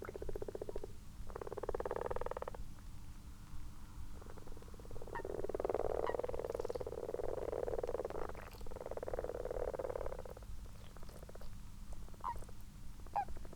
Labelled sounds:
Common Frog (Rana temporaria)
- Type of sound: advertisement call